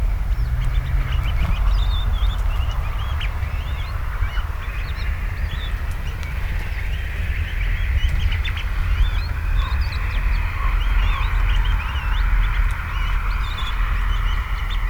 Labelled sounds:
Pine Grosbeak (Pinicola enucleator)
- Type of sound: call
- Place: Uppsala, Uppsala län, Sweden
- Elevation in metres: 30
- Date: 2021-12-11 12:00